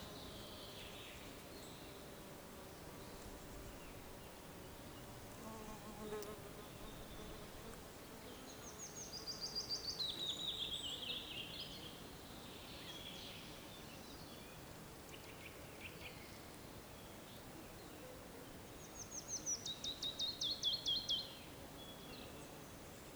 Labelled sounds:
Willow Warbler (Phylloscopus trochilus)
- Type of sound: song